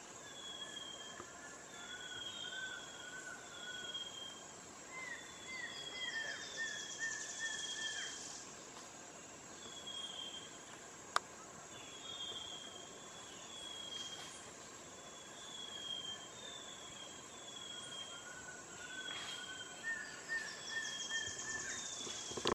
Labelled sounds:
Ash-winged Antwren (Euchrepomis spodioptila)
- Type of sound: song